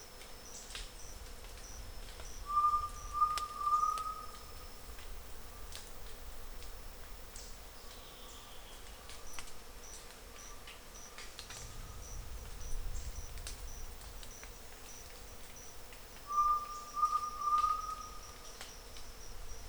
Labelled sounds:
Undulated Tinamou (Crypturellus undulatus)
- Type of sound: song